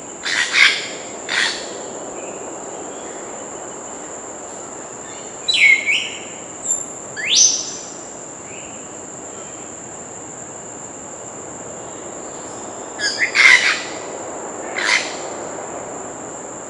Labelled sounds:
Grey Parrot (Psittacus erithacus)
- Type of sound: call